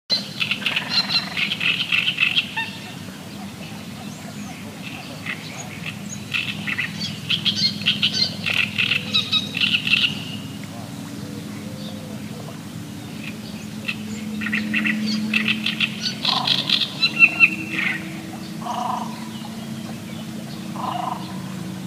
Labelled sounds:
Great Reed Warbler (Acrocephalus arundinaceus)
- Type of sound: song
- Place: Sirmione, Provincia di Brescia, Lombardia, Italy
- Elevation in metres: 70
- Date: 2014-06-19 06:30